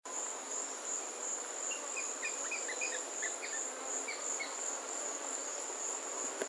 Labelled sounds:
Rufous-crowned Elaenia (Elaenia ruficeps)
- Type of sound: call
- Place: Sabakoe Rd, Suriname
- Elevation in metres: 20
- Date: 2011-03-15 10:20
- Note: Natural calls from unseen bird (ID not confirmed) from highbush scrub on white sand